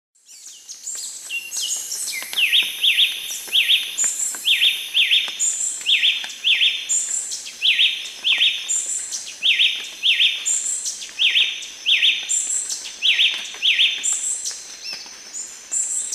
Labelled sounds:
Ochre-breasted Tanager (Chlorothraupis stolzmanni)
- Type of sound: dawn song
- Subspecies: dugandi
- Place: Esmeraldas: Playa de Oro, foothill zone ca. 7 km E of village, Río Santiago, Ecuador
- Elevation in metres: 400
- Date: 1997-06-19
- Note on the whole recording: Moore et al. 2013: Bird Sounds of Ecuador DVD Including imitations of White-ringed Flycatcher